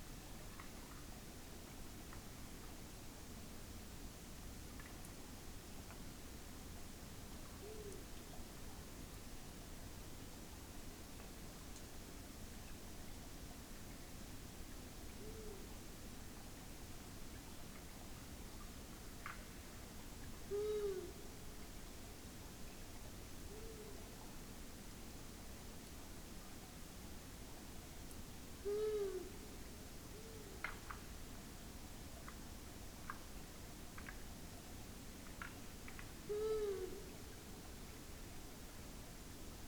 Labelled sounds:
Long-eared Owl (Asio otus)
- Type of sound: song